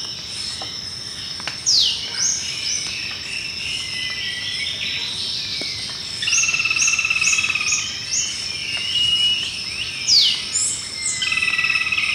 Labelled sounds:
Olive-backed Foliage-gleaner (Automolus infuscatus)
- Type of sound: song